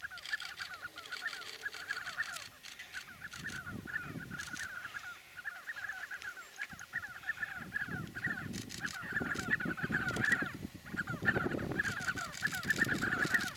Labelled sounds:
Spotted Sandgrouse (Pterocles senegallus)
- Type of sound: flight call
- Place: Muntasar Oasis, Dhofar Governorate, Oman
- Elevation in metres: 130
- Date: 2014-12-16 08:00